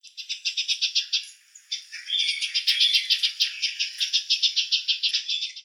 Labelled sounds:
Amethyst Sunbird (Chalcomitra amethystina)
- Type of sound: call
- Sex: male
- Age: adult
- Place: City of Matlosana (near Klerksdorp), Southern DC, North West, South Africa
- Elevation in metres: 1300
- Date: 2020-04-04 12:30
- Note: Calling from Willow Tree in suburban garden